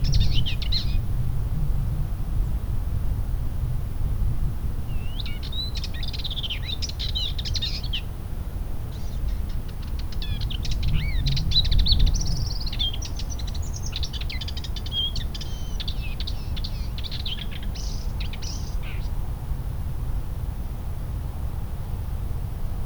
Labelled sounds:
Eastern Subalpine Warbler (Curruca cantillans)
- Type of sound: song